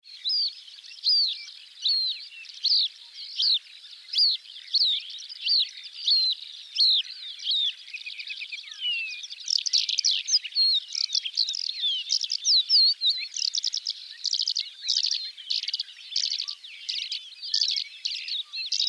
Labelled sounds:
Mediterranean Short-toed Lark (Alaudala rufescens)
- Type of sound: song
- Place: Campo de Belchite (near Belchite), Zaragoza, Aragón, Spain
- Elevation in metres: 260
- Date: 2017-04-29 09:00
- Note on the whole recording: from ground